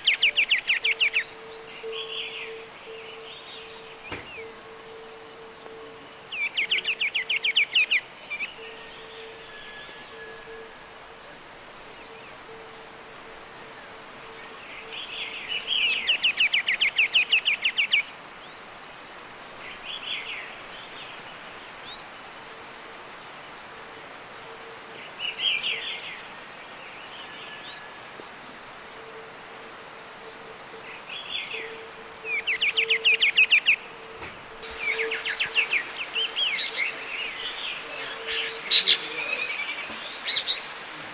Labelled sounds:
Giant Babax (Pterorhinus waddelli)
- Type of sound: call